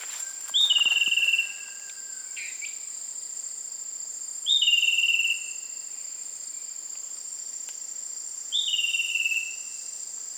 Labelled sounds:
White-breasted Wood Wren (Henicorhina leucosticta)
- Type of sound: song
- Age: adult
- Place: Pueblo Nuevo, Mitú, Colombia
- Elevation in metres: 200
- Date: 2023-03-07 7:58